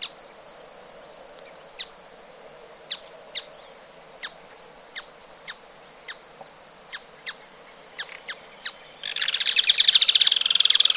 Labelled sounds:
Yellow-chinned Spinetail (Certhiaxis cinnamomeus)
- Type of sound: song